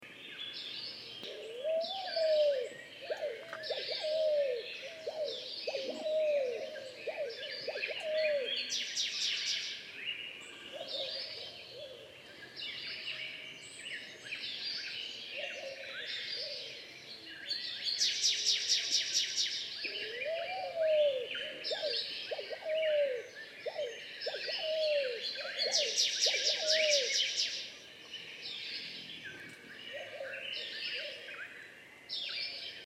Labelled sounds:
Red-billed Pigeon (Patagioenas flavirostris)
- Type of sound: song
- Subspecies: restricta
- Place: Parque La Colorada, Álamos, Sonora, Mexico
- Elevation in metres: 400
- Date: 2019-07-26 05:35